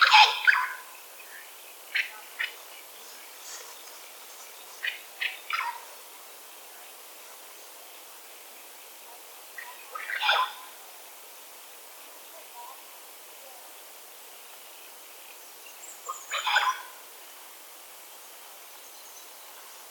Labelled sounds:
Yellow Wattlebird (Anthochaera paradoxa)
- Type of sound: song